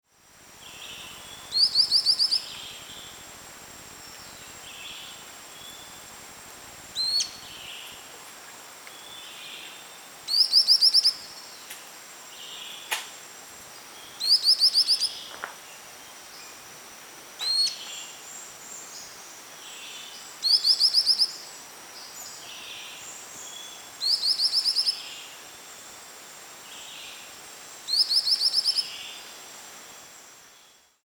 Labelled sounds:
White-lored Tyrannulet (Ornithion inerme)
- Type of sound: song
- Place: Mana, Sainte-Anne river, French Guiana
- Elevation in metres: 2
- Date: 2011-04-28